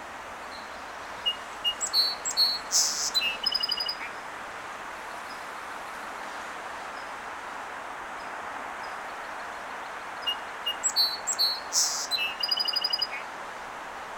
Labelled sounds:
Song Sparrow (Melospiza melodia)
- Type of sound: song